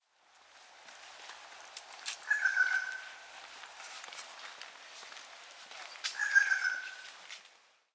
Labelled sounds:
Black Butcherbird (Melloria quoyi)
- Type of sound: call
- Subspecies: rufescens
- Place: Cape Tribulation, Douglas Shire, Queensland, Australia
- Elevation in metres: 20
- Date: 2017-07-23 10:30
- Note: Used high pass filter; recorded from the Dubuji boardwalk